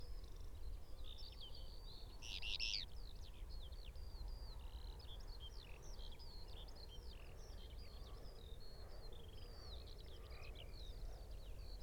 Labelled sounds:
Eurasian Skylark (Alauda arvensis)
- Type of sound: call
- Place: Ryedale District (near West Heslerton), North Yorkshire, England, United Kingdom
- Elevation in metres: 160
- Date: 2017-03-29 07:18
- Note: Skylark call ... not filtered ... parabolic ... background noise